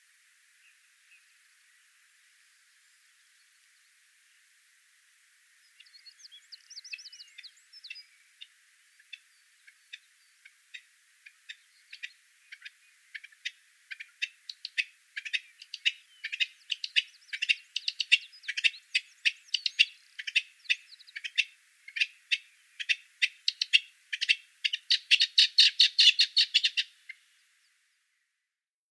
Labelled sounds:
Rock Partridge (Alectoris graeca)
- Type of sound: song